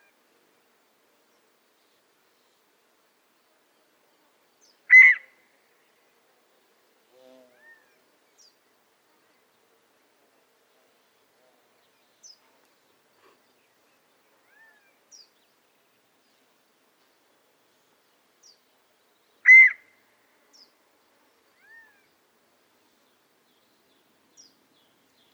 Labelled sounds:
Scaled Quail (Callipepla squamata)